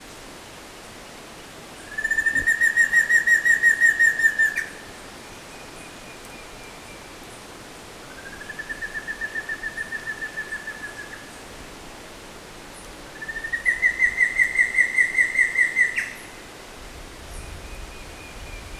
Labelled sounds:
Giant Antshrike (Batara cinerea)
- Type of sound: song
- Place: Paranapiacaba, Santo André, São Paulo State, Brazil
- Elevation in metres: 850
- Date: 2016-08-27 07:00